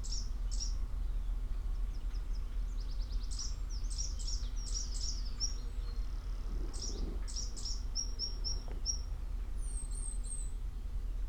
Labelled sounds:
Eurasian Blackcap (Sylvia atricapilla)
- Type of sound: song
- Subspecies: atricapilla
- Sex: male
- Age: adult
- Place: Ryedale District (near West Heslerton), North Yorkshire, England, United Kingdom
- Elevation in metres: 130
- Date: 2021-06-16 07:58
- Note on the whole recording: Blackcap song ... xlr SASS on tripod to Zoom H5 ... not edited ... background noise ... crop spraying in background ... recordist shuffling